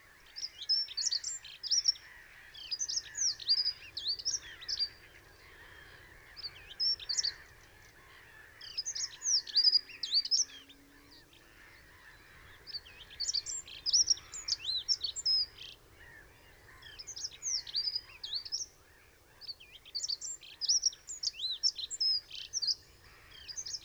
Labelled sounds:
Dunnock (Prunella modularis)
- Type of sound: song